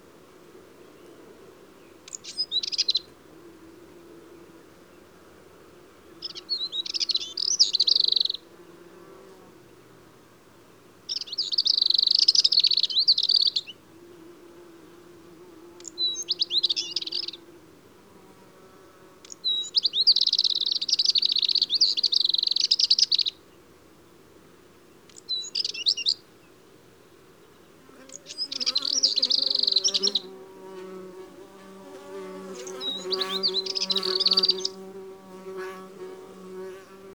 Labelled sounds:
Marmora's Warbler (Curruca sarda)
- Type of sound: song